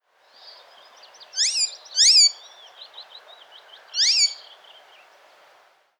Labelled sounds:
Icterine Warbler (Hippolais icterina)
- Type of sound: song
- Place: Sandvika, Lierne, Trøndelag, Norway
- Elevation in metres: 480
- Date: 2021-05-30 10:05